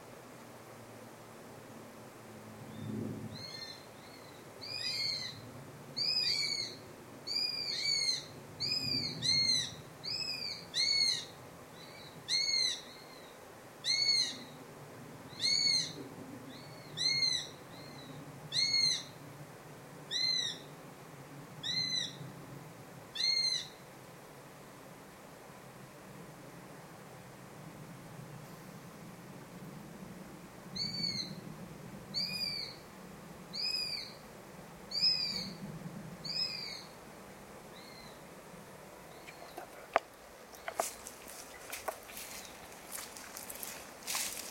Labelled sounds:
Eurasian Sparrowhawk (Accipiter nisus)
- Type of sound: call